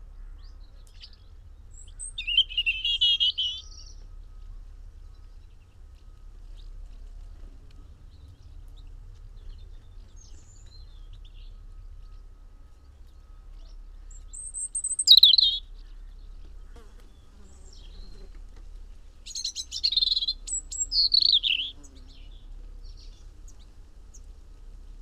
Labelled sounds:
European Robin (Erithacus rubecula)
- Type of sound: song